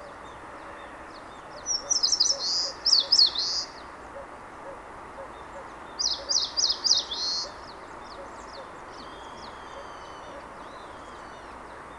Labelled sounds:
Eastern Crowned Warbler (Phylloscopus coronatus)
- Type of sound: song